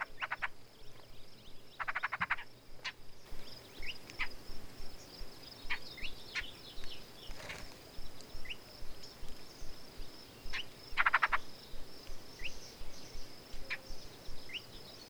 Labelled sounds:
Scott's Oriole (Icterus parisorum)
- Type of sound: alarm call